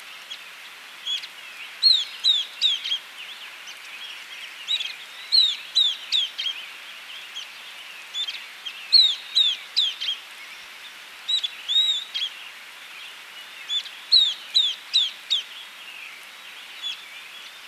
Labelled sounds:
Southern Beardless Tyrannulet (Camptostoma obsoletum)